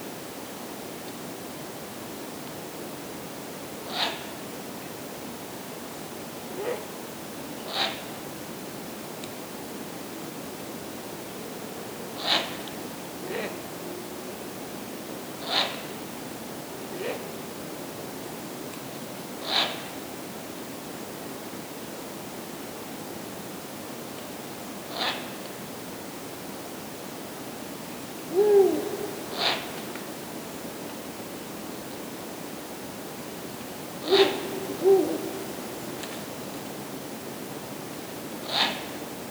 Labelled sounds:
Ural Owl (Strix uralensis)